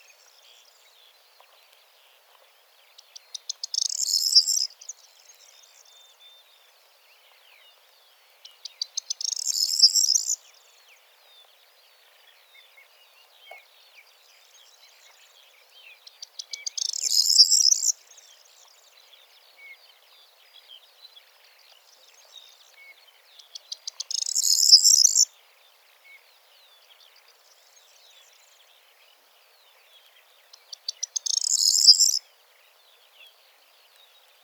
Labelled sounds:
Corn Bunting (Emberiza calandra)
- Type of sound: song